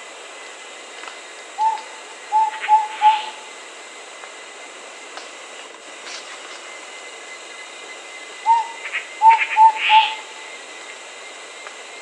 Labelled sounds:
Fluffy-backed Tit-Babbler (Macronus ptilosus)